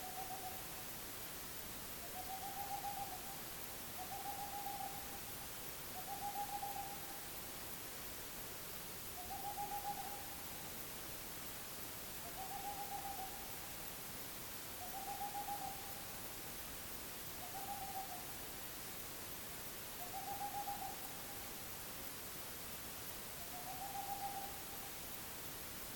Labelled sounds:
Boreal Owl (Aegolius funereus)